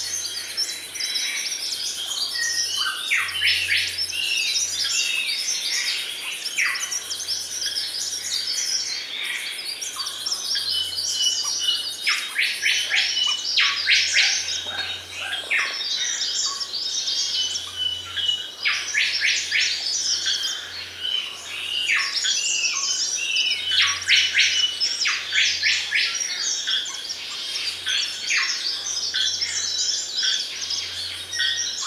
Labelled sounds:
Hooded Whistler (Pachycephala implicata)
- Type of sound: song